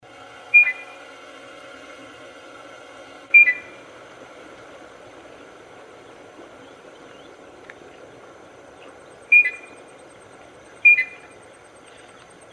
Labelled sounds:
Greater Racket-tailed Drongo (Dicrurus paradiseus)
- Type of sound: song
- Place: Ganjem, North Goa, Goa, India
- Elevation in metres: 30
- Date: 2014-08-17 09:00